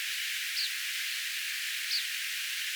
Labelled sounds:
Richard's Pipit (Anthus richardi)
- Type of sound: call
- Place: Baikal Ringing Station, Tankhoy, Irkutsk, Russian Federation
- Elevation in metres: 440
- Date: 2018-05-24 05:33